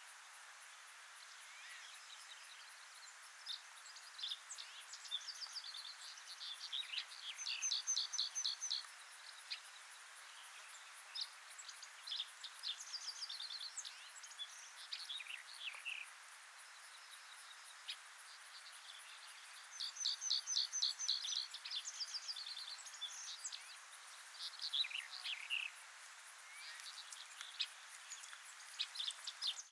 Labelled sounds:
White-winged Woodpecker (Dendrocopos leucopterus)
- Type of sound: call